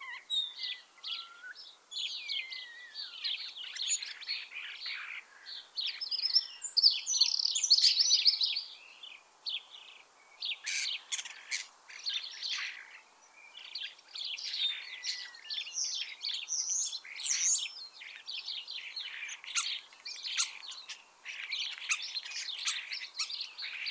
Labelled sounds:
Common Starling (Sturnus vulgaris)
- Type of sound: song